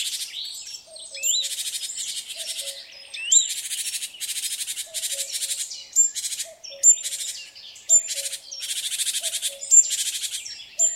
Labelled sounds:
Great Tit (Parus major)
- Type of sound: alarm call